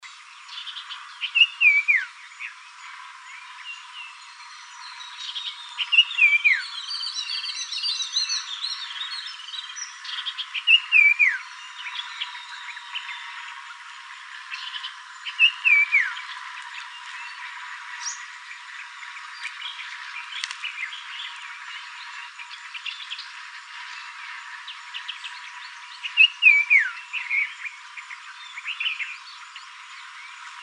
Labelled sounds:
Common Iora (Aegithina tiphia)
- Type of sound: call
- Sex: male
- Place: Kalapet, Villupuram, Tamil Nadu, India
- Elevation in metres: 30
- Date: 2014-08-12 17:30
- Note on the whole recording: Was the recording modified significantly? Yes, Mono to Stereo Conversion Habitat: Degraded Scrub Forest